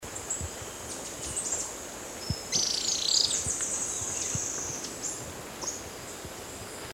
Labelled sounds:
Ecuadorian Tyrannulet (Phylloscartes gualaquizae)
- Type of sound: call
- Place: Napo: km 11.6 Narupa-Loreto road, Ecuador
- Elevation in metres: 1350
- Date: 2005-03-26 11:05
- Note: In mixed-species flock. Humid primary forest